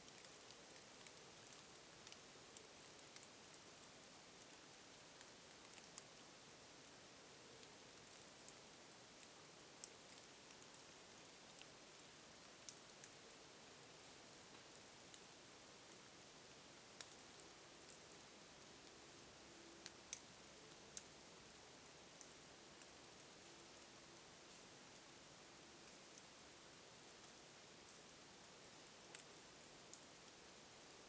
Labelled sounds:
Tawny Owl (Strix aluco)
- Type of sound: call